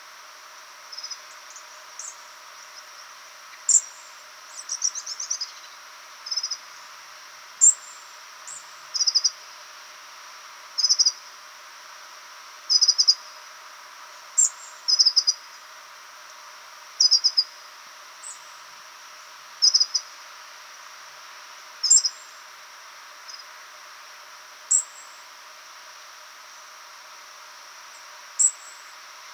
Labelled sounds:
European Robin (Erithacus rubecula)